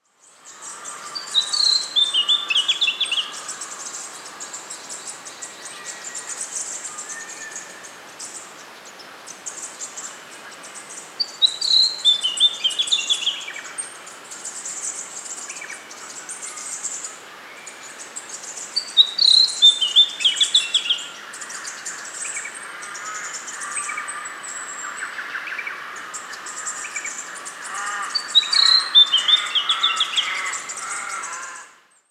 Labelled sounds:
Flame Robin (Petroica phoenicea)
- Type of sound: song
- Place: New England National Park, New South Wales, Australia
- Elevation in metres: 1400
- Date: 2016-07-19 07:30